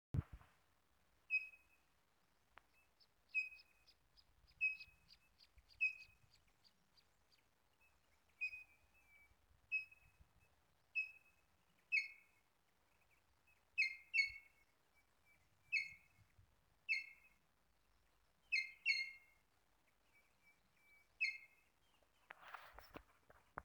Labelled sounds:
Buff-crested Bustard (Lophotis gindiana)
- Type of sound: call
- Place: Mererani, Arumeru, Arusha Region, Tanzania
- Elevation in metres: 950
- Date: 2018-12-21 08:47
- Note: Habitat:acacia woodlands